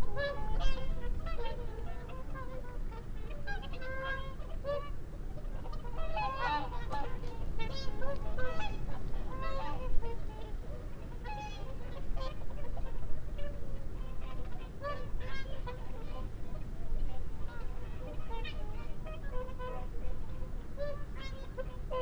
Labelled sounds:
Whooper Swan (Cygnus cygnus)